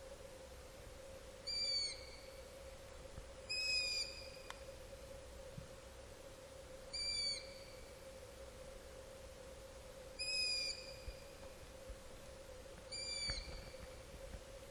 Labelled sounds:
Long-eared Owl (Asio otus)